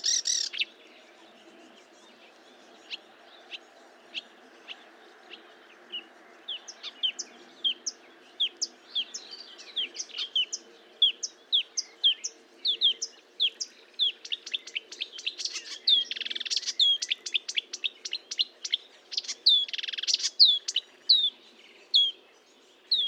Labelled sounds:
Marsh Warbler (Acrocephalus palustris)
- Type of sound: song